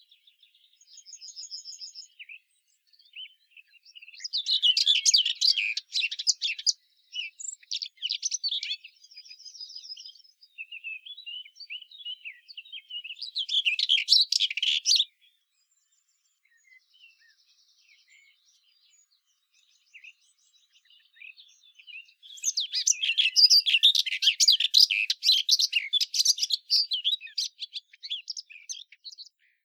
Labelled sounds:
Common Whitethroat (Curruca communis)
- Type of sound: song